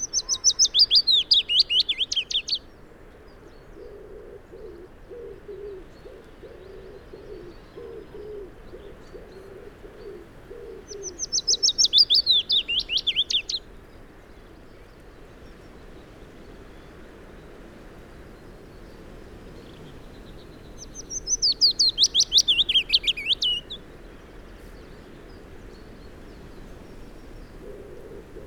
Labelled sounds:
Willow Warbler (Phylloscopus trochilus)
- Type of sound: song